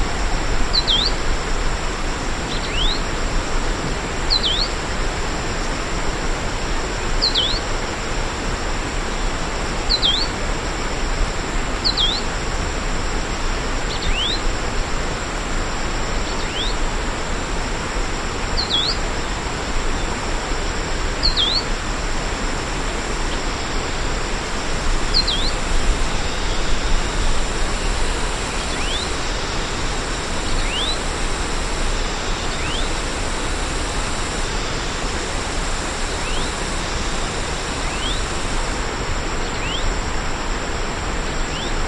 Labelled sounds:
Indochinese Yuhina (Staphida torqueola)
- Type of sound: call